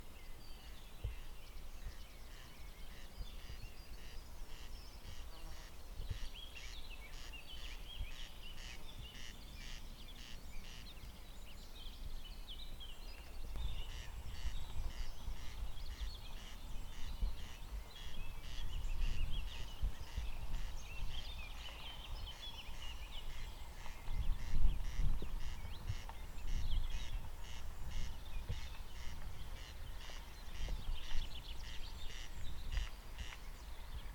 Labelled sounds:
Corn Crake (Crex crex)
- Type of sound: song
- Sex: male
- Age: adult
- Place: Arrondissement de Saint-Claude (near Bellefontaine), Jura, Bourgogne-Franche-Comté, France
- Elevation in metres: 1100
- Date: 2023-06-11 09:06